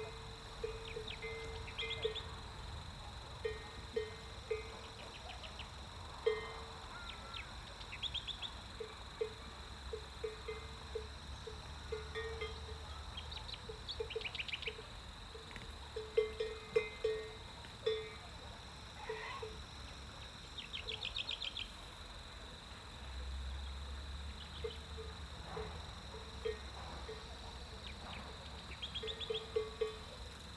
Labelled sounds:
Striated Grassbird (Megalurus palustris)
- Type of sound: song